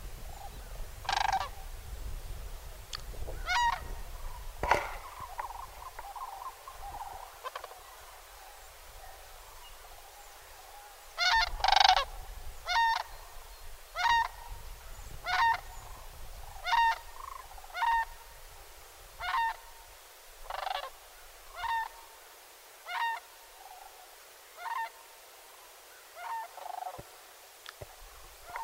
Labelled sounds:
Sandhill Crane (Antigone canadensis)
- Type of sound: call